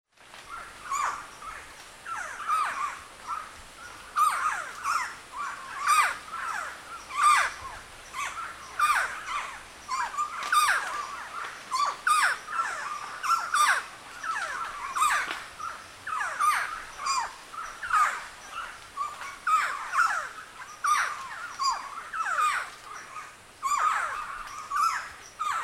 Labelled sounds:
Montezuma Oropendola (Psarocolius montezuma)
- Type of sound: call
- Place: La Selva Biological Station, Sarapiqui, Heredia, Costa Rica
- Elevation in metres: 60
- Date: 2017-07-13 13:45
- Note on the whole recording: Calls from a large flock of Montezuma Oropendolas moving through the middle level of tall secondary forest along the river foraging in bromeliads. A few Chestnut-headed Oropendolas were mixed in but their calls are not evident on this cut